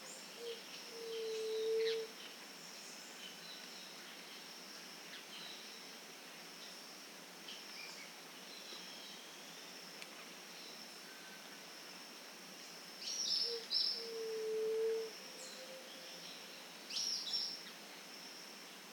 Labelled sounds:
White-tipped Dove (Leptotila verreauxi)
- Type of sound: song